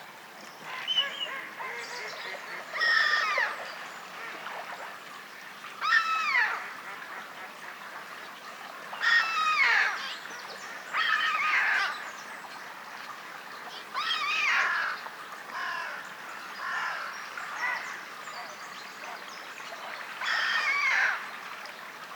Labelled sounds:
Black-headed Gull (Chroicocephalus ridibundus)
- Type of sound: flight call
- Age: adult
- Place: Birieux, Ain, Auvergne-Rhône-Alpes, France
- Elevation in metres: 280
- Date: 2021-11-11 07:00